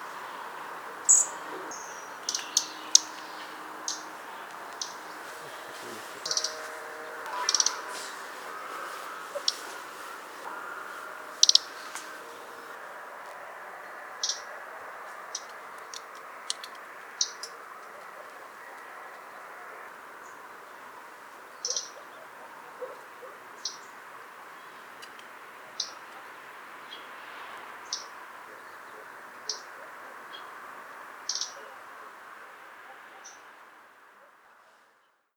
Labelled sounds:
Red-breasted Flycatcher (Ficedula parva)
- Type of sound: call